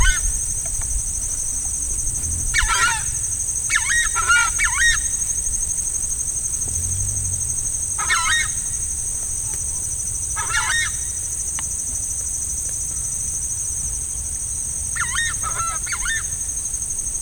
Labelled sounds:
Southern Screamer (Chauna torquata)
- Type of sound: flight call
- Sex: female, male
- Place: Lagoa de Sombrio, Balneário Gaivota, State of Santa Catarina, Brazil
- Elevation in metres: 0
- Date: 2014-10-24 11:00